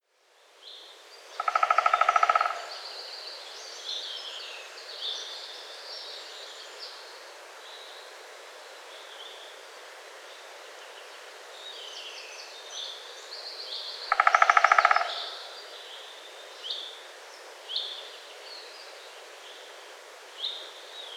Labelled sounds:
Eurasian Three-toed Woodpecker (Picoides tridactylus)
- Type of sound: drumming
- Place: Tromsdalen, Verdal, Nord-Trøndelag, Norway
- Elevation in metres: 260
- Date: 2015-05-18 06:00